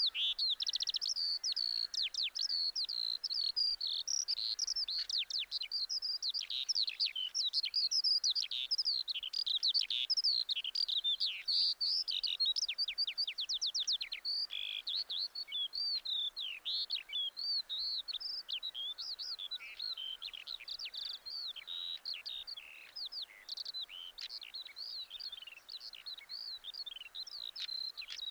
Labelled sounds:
Eurasian Skylark (Alauda arvensis)
- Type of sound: song